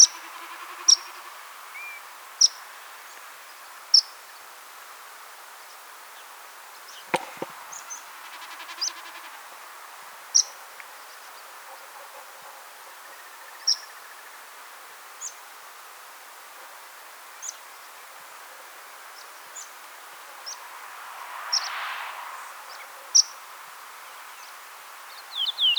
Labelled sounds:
Meadow Pipit (Anthus pratensis)
- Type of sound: alarm call, call, metallic call
- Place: Western Region, Iceland
- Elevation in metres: 20
- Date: 2018-07-14 05:00